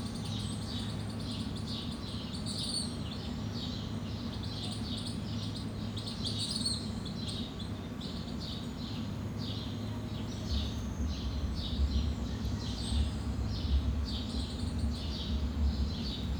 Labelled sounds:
Grey Kingbird (Tyrannus dominicensis)